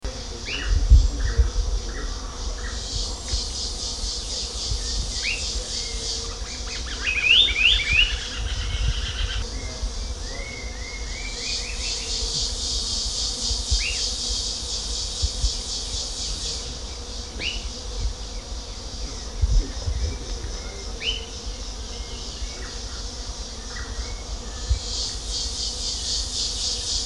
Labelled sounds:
Helmeted Manakin (Antilophia galeata)
- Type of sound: call, song
- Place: Pousada Araras, Pantanal, MT, Brazil
- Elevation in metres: 120
- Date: 1996-11-05 08:00